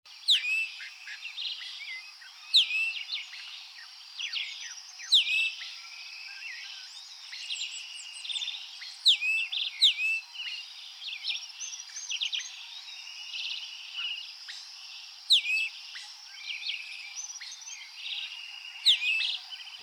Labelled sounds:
Sombre Hummingbird (Eupetomena cirrochloris)
- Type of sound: song
- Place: Rio Preto, Itanhaém, São Paulo, Brazil
- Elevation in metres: 20
- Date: 2016-12-21 05:30